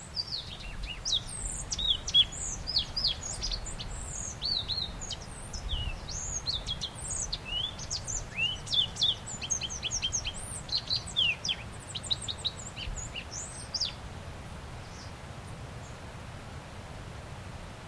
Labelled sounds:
Pale-naped Brushfinch (Atlapetes pallidinucha)
- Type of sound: song
- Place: PNN Chingaza, Sector monteredonde, Colombia
- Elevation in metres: 2800
- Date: 2005-06-20 6:20